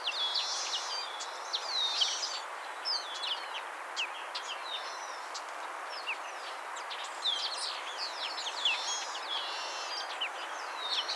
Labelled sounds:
Lesser Yellowlegs (Tringa flavipes)